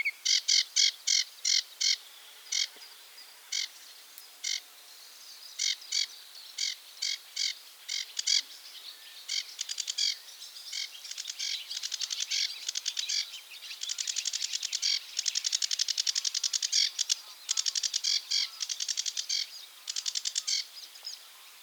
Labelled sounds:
Sedge Warbler (Acrocephalus schoenobaenus)